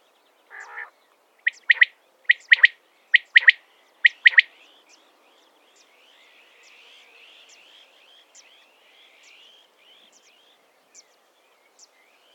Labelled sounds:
Common Quail (Coturnix coturnix)
- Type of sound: song